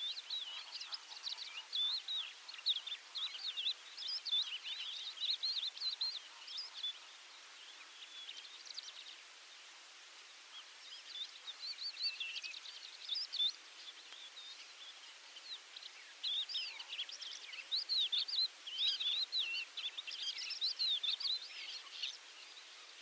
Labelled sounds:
Crested Lark (Galerida cristata)